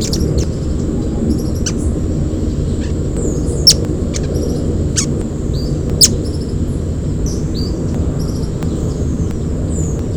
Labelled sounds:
Scaly-breasted Hummingbird (Phaeochroa cuvierii)
- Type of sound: song